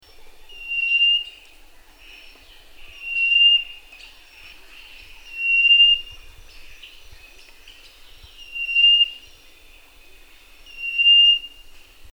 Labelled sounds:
Tawny-crowned Greenlet (Tunchiornis ochraceiceps)
- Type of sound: song
- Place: Novo Repartimento, Pará, Brazil
- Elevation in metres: 90
- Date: 2017-06-17 06:00